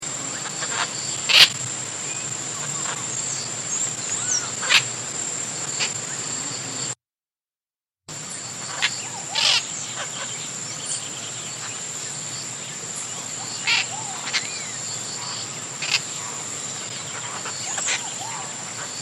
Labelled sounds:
Peach-fronted Parakeet (Eupsittula aurea)
- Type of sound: call
- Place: Flor d'Oro, Noel Kempff Mercado NP, Santa Cruz, Bolivia
- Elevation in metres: 200
- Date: 2001-10-09 7:23